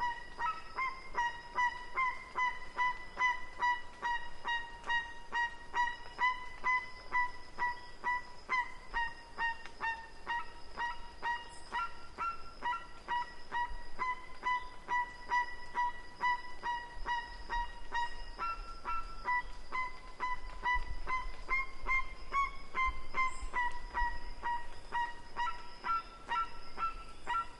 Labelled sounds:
Crested Guan (Penelope purpurascens)
- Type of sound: call